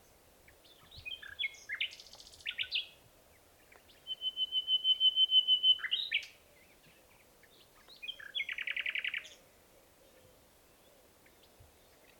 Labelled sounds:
Common Nightingale (Luscinia megarhynchos)
- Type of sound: song
- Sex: male
- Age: adult
- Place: Arrondissement d'Abbeville (near Saint-Quentin-en-Tourmont), Somme, Hauts-de-France, France
- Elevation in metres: 10
- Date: 2021-04-23 20:51